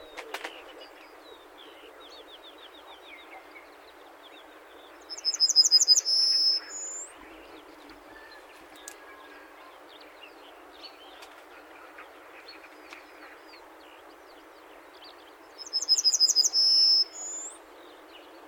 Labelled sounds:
Yellowhammer (Emberiza citrinella)
- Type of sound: song